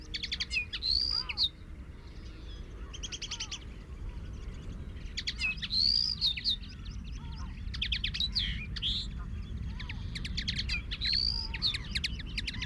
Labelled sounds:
Common Linnet (Linaria cannabina)
- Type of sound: call, flight call, song
- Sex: female, male
- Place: Suffolk Coastal District, Suffolk, England, United Kingdom
- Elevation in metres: 0
- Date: 2004-04-29 08:50
- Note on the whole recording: Linnet song and calls ... RSPB Havergate Island ... not filtered ... parabolic ... linnet nesting colony in gorse bushes on shingle bank ... time edited